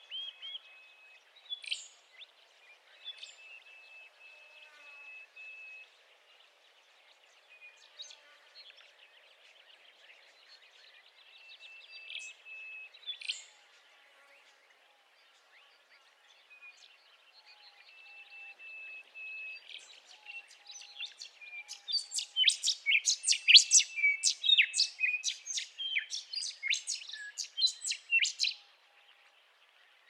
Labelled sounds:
Rufous Songlark (Cincloramphus mathewsi)
- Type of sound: song